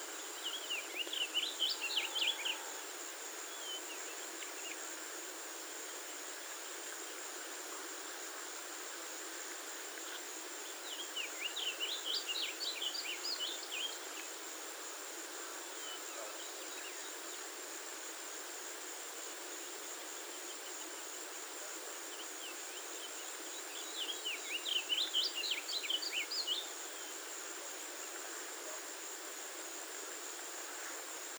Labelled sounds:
Grey-crowned Yellowthroat (Geothlypis poliocephala)
- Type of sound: song